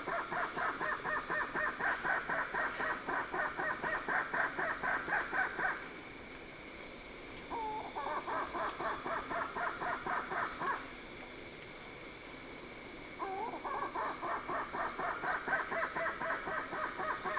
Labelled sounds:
Invisible Rail (Habroptila wallacii)
- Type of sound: song